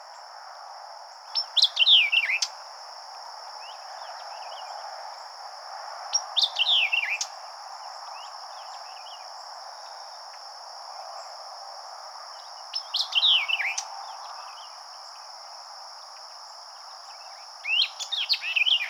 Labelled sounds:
White-eyed Vireo (Vireo griseus)
- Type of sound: song
- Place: Hall Scott Preserve, Orlando, Orange County, Florida, United States
- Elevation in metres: 20
- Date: 2016-04-15 07:25